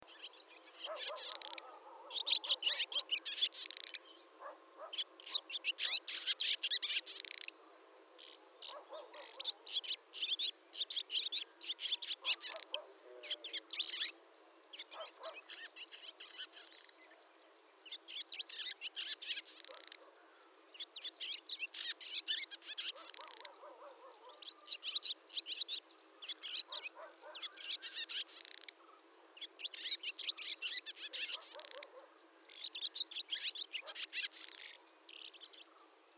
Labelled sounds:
Barn Swallow (Hirundo rustica)
- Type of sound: call, song
- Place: Shrigao, Bicholim, North Goa, Goa, India
- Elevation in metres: 0
- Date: 2014-02-01 09:12